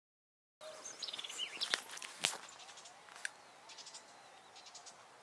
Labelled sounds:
White-eyed Vireo (Vireo griseus)
- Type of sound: song
- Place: Guadalupe, Guadalupe, Nuevo León, Mexico
- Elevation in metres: 500
- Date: 2017-10-29 09:00
- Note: I noticed some Lincoln's Sparrow near the recording site but I'm not sure if it's their call or if it's another bird, I ask to confirm Thank you